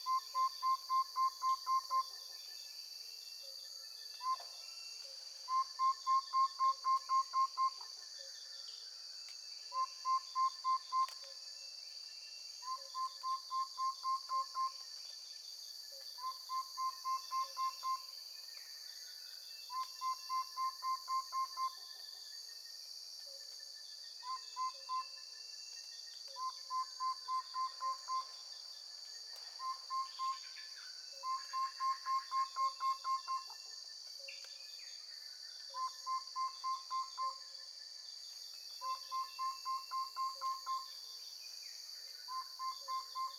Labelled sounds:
White-spotted Flufftail (Sarothrura pulchra)
- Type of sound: song